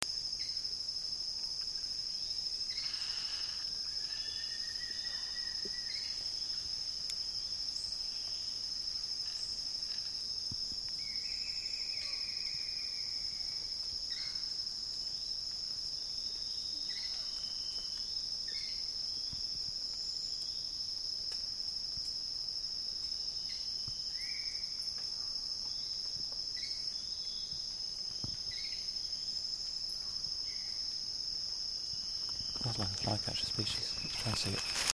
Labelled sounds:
White-bellied Tody-Tyrant (Hemitriccus griseipectus)
- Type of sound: call
- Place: Explorer's Inn, Tambopata, Peru
- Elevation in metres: 100
- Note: Former mystery 1382